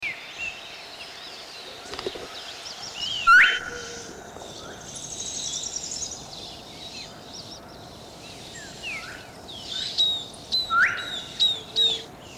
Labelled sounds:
Pale-browed Tinamou (Crypturellus transfasciatus)
- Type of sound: song
- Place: near Sozoranga, Loja, Ecuador
- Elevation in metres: 1000
- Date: 1991-02-05
- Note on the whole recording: Previously published on AVoCet as AV10218. Certainty: 100%. ID determined by: not specifically indicated; recordist normally sees birds recorded and indicates if any question; matches knowns. GPS: Google Earth